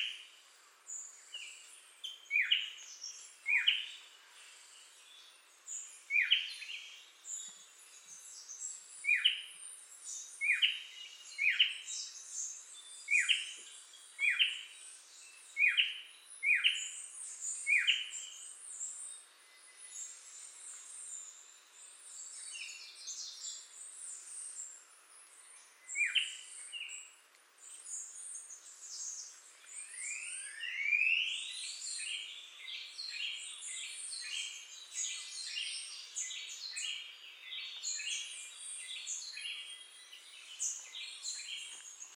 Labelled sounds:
Grey-breasted Wood Wren (Henicorhina leucophrys)
- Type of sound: call